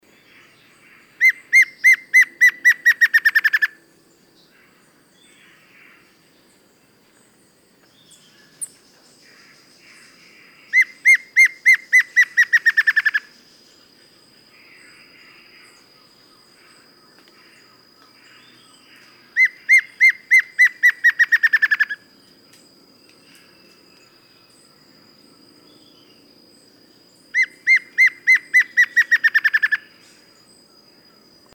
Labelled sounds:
Plain Antvireo (Dysithamnus mentalis)
- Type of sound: song
- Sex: male
- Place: Ubatuba, SP. Folha Seca, Brazil
- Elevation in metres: 10
- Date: 2003-08-25 08:42
- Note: humid forest - same male as recorded in XC239801